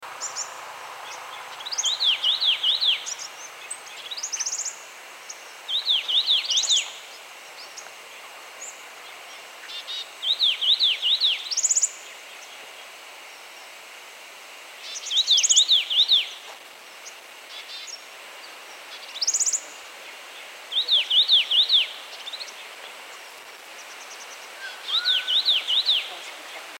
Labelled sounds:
Palawan Tit (Pardaliparus amabilis)
- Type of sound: song
- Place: Palawan, forest near Sabang, Philippines
- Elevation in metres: 100
- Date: 2010-04-21